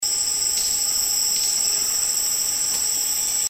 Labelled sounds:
Green-and-rufous Kingfisher (Chloroceryle inda)
- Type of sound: call
- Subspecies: inda
- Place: Finca Las Delicias - Valparaíso, Caquetá, Colombia
- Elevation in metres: 240
- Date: 2021-04-04 10:00
- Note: En caño de aguas selvaticas calmas